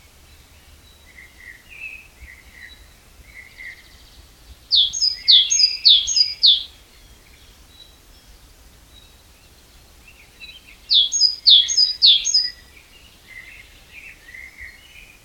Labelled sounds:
Great Tit (Parus major)
- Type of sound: song